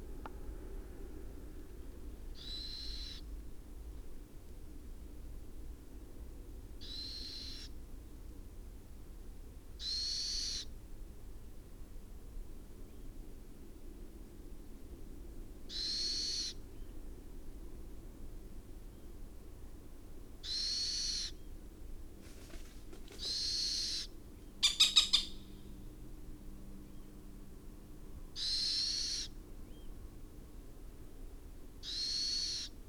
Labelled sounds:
Little Owl (Athene noctua)
- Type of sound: call